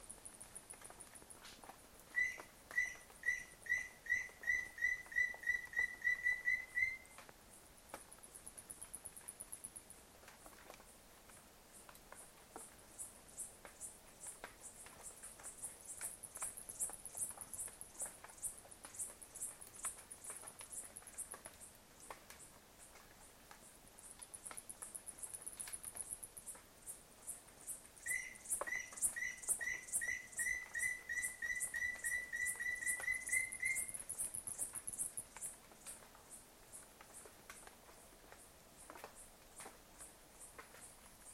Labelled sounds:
Chestnut-naped Antpitta (Grallaria nuchalis)
- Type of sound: song
- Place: Torres San Francisco, San Francisco, Putumayo, Colombia
- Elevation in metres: 2823
- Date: 2011-08-03 17:51
- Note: natural vocalisation. Distance to mic. 15m, seen in tree 2m above ground